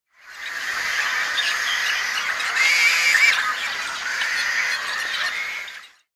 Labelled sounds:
Tricolored Blackbird (Agelaius tricolor)
- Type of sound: song
- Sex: male
- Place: Jacumba Hot Springs, pond and marsh, San Diego County, California, United States
- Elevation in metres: 850
- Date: 2015-04-27 07:29
- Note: song from dense colony